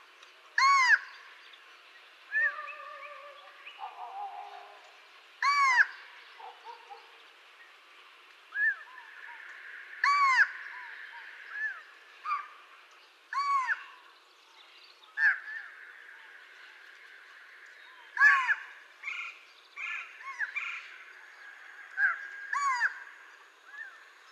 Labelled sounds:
Sinaloa Crow (Corvus sinaloae)
- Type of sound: call
- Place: Arroyo La Aduana, Álamos, Sonora, Mexico
- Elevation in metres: 500
- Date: 2016-03-25 07:00
- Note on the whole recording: calls from perched flock of about 20 birds; much human noise, messy with good moments